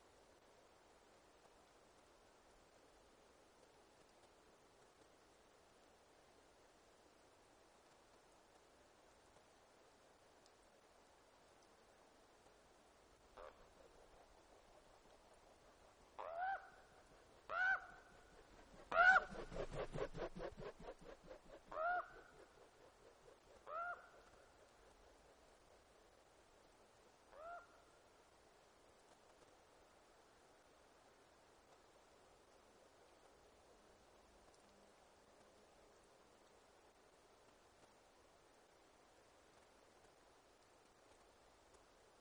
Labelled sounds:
Northern Raven (Corvus corax)
- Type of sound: call